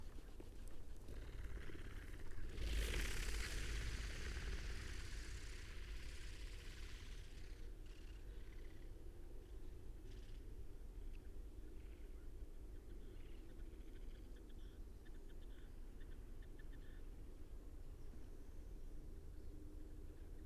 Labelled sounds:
Red-legged Partridge (Alectoris rufa)
- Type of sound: call
- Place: Ryedale District (near Helperthorpe), North Yorkshire, England, United Kingdom
- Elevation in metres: 120
- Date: 2020-09-15 06:31
- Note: Red-legged partridge wing beats ... dpa 4060s in parabolic to MixPre3 ... not edited ... background noise